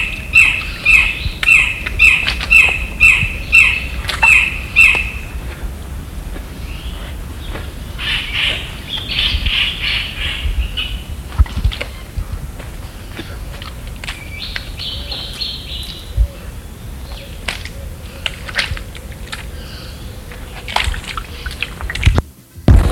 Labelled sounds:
Pohnpei Kingfisher (Todiramphus reichenbachii)
- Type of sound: song